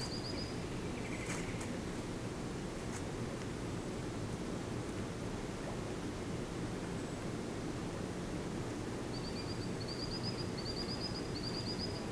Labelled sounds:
Common Sandpiper (Actitis hypoleucos)
- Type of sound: call